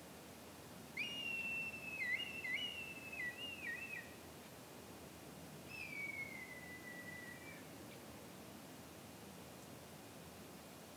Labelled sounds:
Red Kite (Milvus milvus)
- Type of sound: call